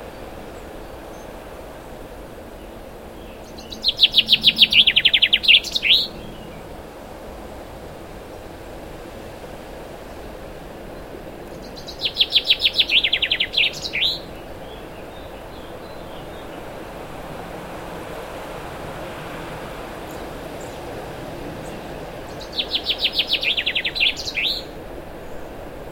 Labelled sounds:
Common Chaffinch (Fringilla coelebs)
- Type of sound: song